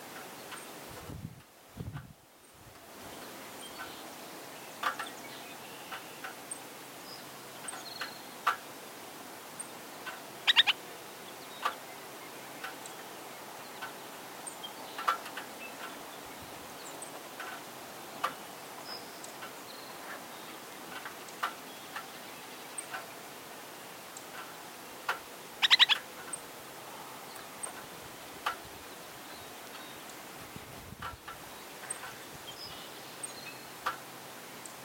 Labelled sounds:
Upland Sandpiper (Bartramia longicauda)
- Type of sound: call